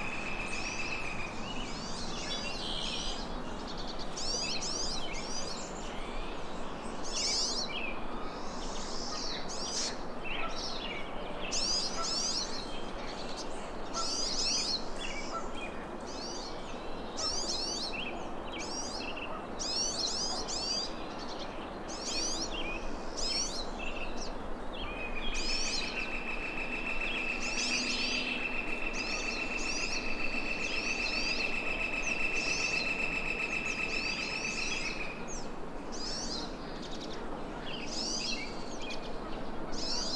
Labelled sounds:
Northern Flicker (Colaptes auratus)
- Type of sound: song